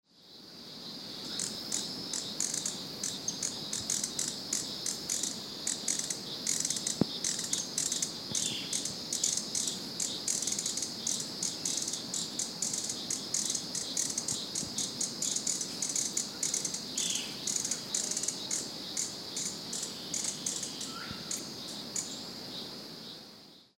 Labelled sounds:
Amazilia Hummingbird (Amazilis amazilia)
- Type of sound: call
- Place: Reserva Natural La Ceiba (Zapotillo - Loja) Cabeza de Toro, Ecuador
- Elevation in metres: 460
- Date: 2015-04-30 08:00